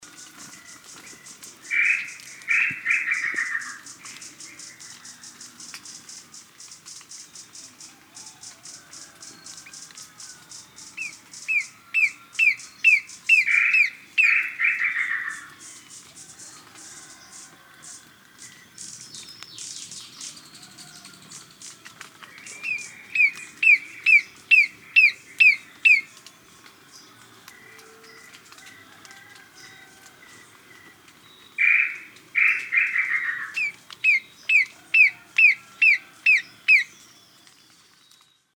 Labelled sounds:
Tataupa Tinamou (Crypturellus tataupa)
- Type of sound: song
- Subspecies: lepidotus
- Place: Boa Nova, BA - dry forest, Brazil
- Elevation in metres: 740
- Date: 2002-07-25 06:09